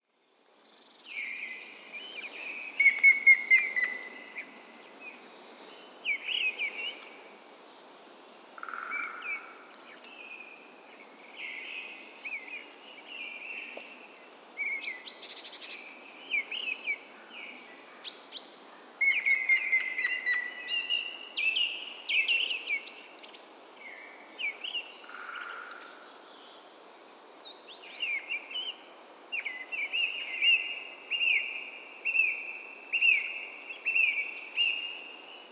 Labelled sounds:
Grey-headed Woodpecker (Picus canus)
- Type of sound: song
- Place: Bludesch (near Schlins), Bludenz, Vorarlberg, Austria
- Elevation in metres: 550
- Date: 2024-02-25 09:30